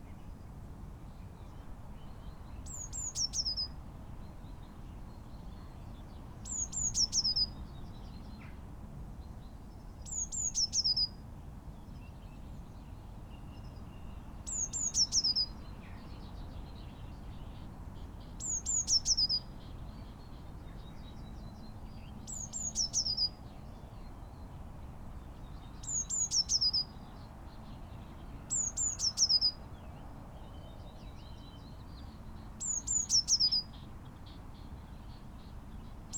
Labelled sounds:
Eurasian Blue Tit (Cyanistes caeruleus)
- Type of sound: call, wing beats
- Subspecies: obscurus
- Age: adult
- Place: Ryedale District, (near Helperthorpe), North Yorkshire, England, United Kingdom
- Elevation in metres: 80
- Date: 2020-02-26 07:01
- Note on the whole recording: Blue tit call ... pre-amped mics in SASS to LS 14 ... not filtered ... background noise ... taken from extended recording